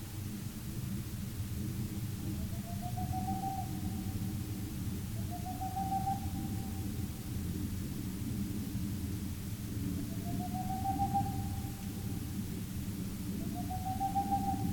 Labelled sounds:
Boreal Owl (Aegolius funereus)
- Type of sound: song